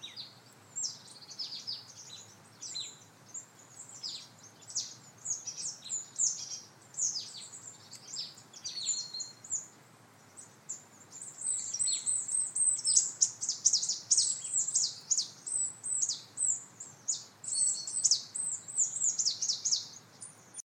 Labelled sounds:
Marsh Tit (Poecile palustris)
- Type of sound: call